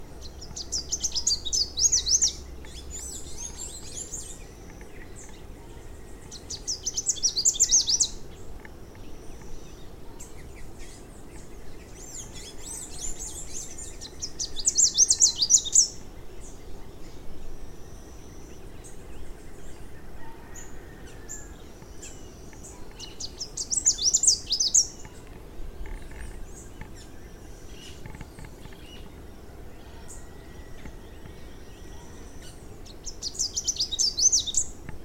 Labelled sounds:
Chestnut-capped Warbler (Basileuterus delattrii)
- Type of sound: song
- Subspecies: mesochrysus
- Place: Anapoima, Cundinamarca, Colombia
- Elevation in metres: 700
- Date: 2017-11-12 09:23